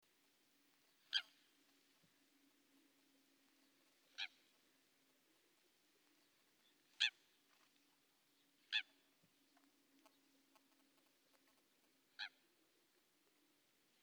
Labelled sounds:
Eurasian Coot (Fulica atra)
- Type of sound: call
- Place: Hengsha Island, Shanghai, Chongming, China
- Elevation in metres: 0
- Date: 2019-07-18 13:29